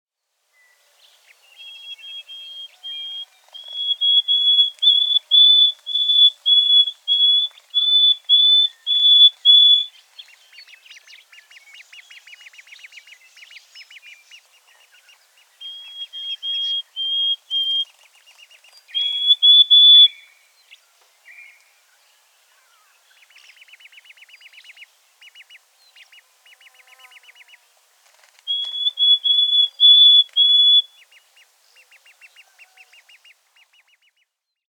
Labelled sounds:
Pied Honeyeater (Certhionyx variegatus)
- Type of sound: song
- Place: White Cliffs, Central Darling Shire Council, New South Wales, Australia
- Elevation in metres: 160
- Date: 2020-08-24 07:30